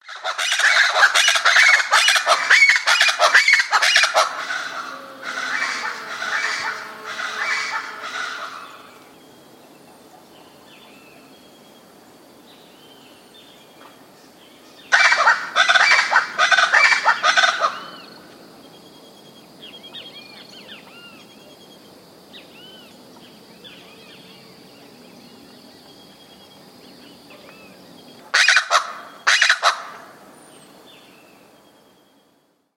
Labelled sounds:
Scaled Chachalaca (Ortalis squamata)
- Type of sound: song
- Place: Reserva Volta Velha entrance road, Brazil
- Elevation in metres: 10
- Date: 2020-07-02 17:00